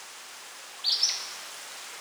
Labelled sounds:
Acadian Flycatcher (Empidonax virescens)
- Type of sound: call, song
- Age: adult
- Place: Frick Park (near Pittsburgh), Allegheny County, Pennsylvania, United States
- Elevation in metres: 340
- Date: 2021-07-10 11:26
- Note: Adult Acadian Flycatcher singing in Falls Ravine; same individual as in XC663306